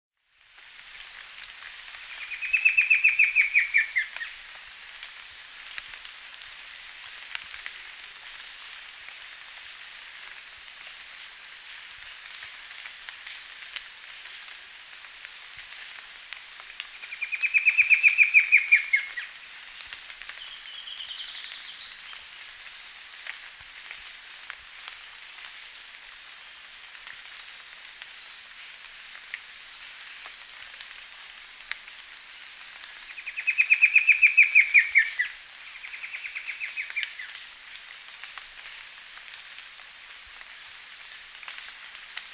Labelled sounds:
Ancient Antwren (Herpsilochmus gentryi)
- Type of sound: song
- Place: Allpahuayo - Mishana Reserve, Loreto, Peru
- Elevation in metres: 120
- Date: 2010-07-19 07:00